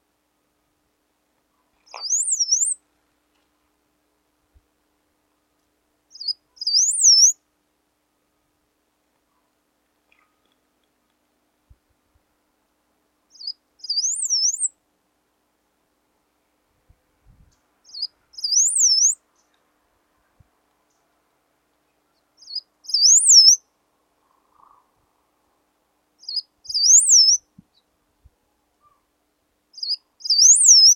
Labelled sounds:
Rufous-backed Inca Finch (Incaspiza personata)
- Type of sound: song
- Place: Namora, Cajamarca, Cajamarca, Peru
- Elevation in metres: 3200
- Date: 2017-10-14 11:00